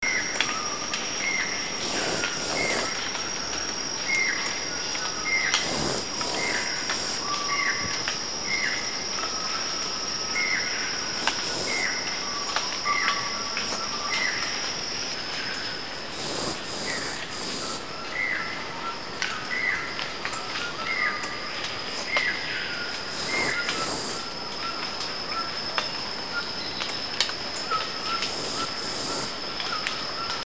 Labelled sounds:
Pectoral Sparrow (Arremon taciturnus)
- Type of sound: song
- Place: Sudadero, N of Puerto Maldonado (Madre de Dios), Peru
- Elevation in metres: 250
- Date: 2008-07-21 06:00